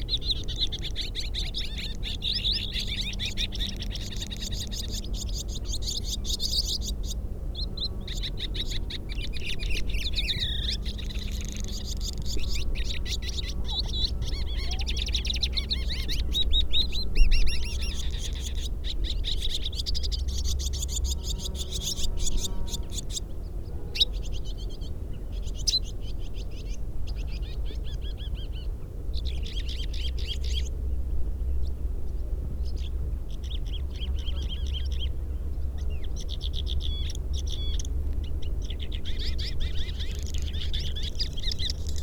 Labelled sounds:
Ethiopian Swallow (Hirundo aethiopica)